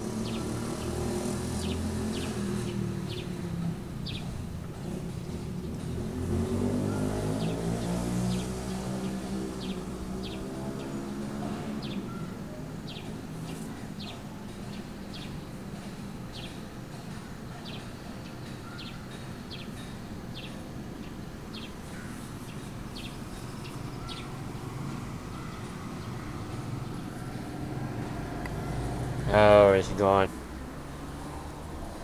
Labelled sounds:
Eurasian Tree Sparrow (Passer montanus)